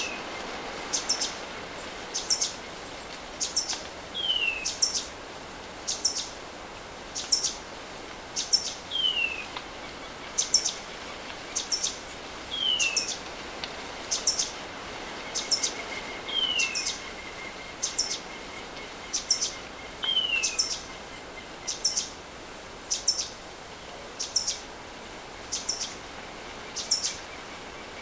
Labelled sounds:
Lesser Violetear (Colibri cyanotus)
- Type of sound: song